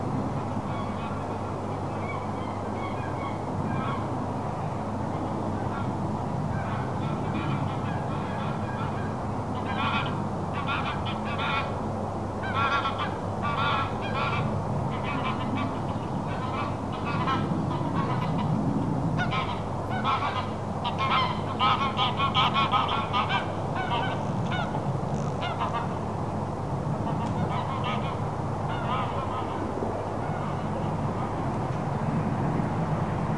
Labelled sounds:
Greylag Goose (Anser anser)
- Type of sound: flight call, nocturnal flight call
- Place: Earlswood Lakes (near Earlswood), Warwickshire, England, United Kingdom
- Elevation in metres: 140
- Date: 2022-03-29 20:00
- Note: No modifications have been made to this recording of Greylag Geese flying over a suburban garden adjacent to two canal feeder reservoirs presumably to roost